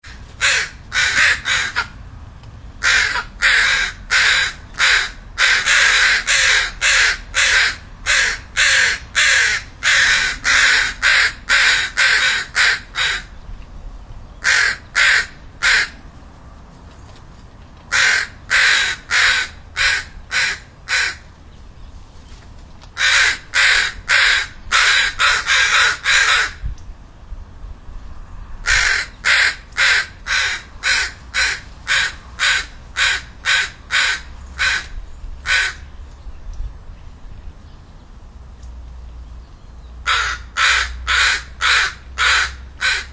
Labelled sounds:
American Crow (Corvus brachyrhynchos)
- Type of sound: call
- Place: Swan Lake, Victoria, B.C., Canada
- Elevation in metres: 50
- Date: 2011-03-28 11:00